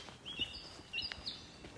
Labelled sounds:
Willie Wagtail (Rhipidura leucophrys)
- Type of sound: song
- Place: Karara, Southern Downs Regional, Queensland, Australia
- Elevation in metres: 550
- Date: 2023-01-29 05:30